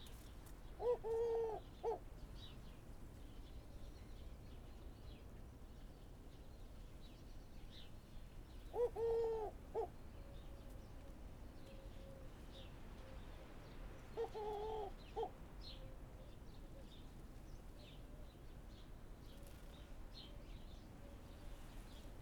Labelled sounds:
Eurasian Collared Dove (Streptopelia decaocto)